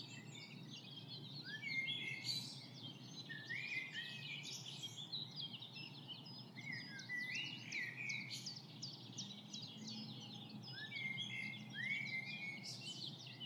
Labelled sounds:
Common Blackbird (Turdus merula)
- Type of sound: song